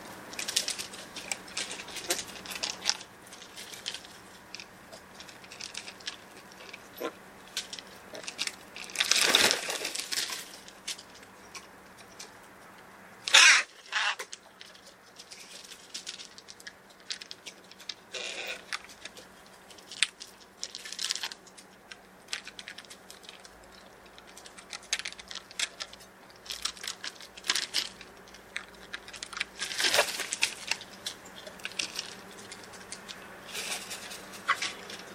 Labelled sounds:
Hooded Crow (Corvus cornix)